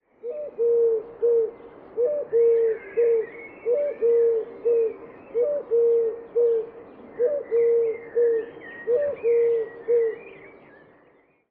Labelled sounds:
Eurasian Collared Dove (Streptopelia decaocto)
- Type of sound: song
- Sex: male
- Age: adult
- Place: Arrondissement de Saint-Girons (near Seix), Ariège, Occitanie, Fouguere, France
- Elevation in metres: 550
- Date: 2023-05-07 16:43